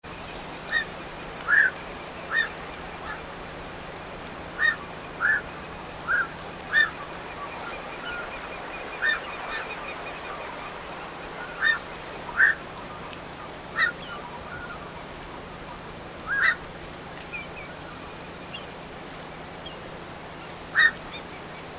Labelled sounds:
Black-crowned Night Heron (Nycticorax nycticorax)
- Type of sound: call
- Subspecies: hoactli
- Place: Dhikala Forest Rest House, Jim Corbett National Park, Uttaranchal, India
- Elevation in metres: 600
- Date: 2011-03-05
- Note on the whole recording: At least two birds flying around over the Kosi River